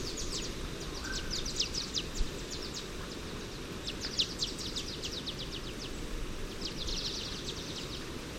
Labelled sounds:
Buru White-eye (Zosterops buruensis)
- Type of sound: call
- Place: Air Buaya, Kabupaten Buru, Maluku, Indonesia
- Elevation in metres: 750
- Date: 2017-08-22 08:30